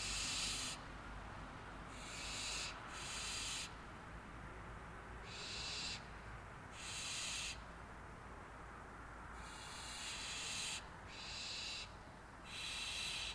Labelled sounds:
Western Barn Owl (Tyto alba)